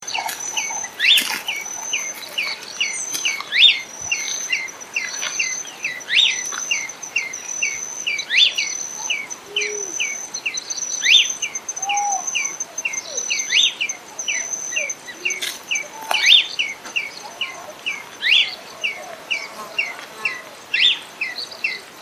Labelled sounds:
Lesser Elaenia (Elaenia chiriquensis)
- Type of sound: song
- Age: adult
- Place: Botumirim, Minas Gerais, Brazil
- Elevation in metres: 950
- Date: 2020-01-14 8:30
- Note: O canto ao fundo é um mistério!